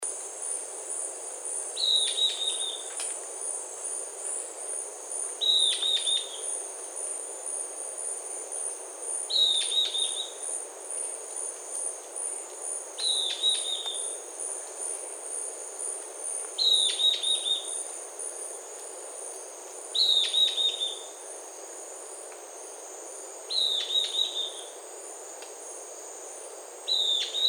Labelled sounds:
Euler's Flycatcher (Lathrotriccus euleri)
- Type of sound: call
- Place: Pousada Rio Azul, PA, Brazil
- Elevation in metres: 240
- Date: 2007-08-04 16:25